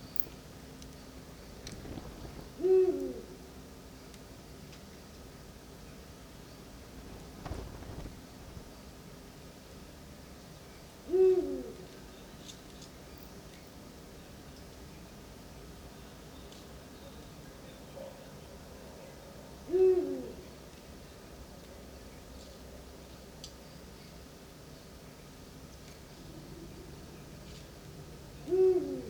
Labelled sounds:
Eurasian Eagle-Owl (Bubo bubo)
- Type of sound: song